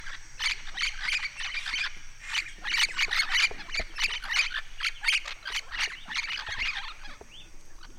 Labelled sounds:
Orange-winged Amazon (Amazona amazonica)
- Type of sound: flight call
- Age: adult
- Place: Sani Lodge, Sucumbíos, Ecuador
- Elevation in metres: 240
- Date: 2022-07-23 11:00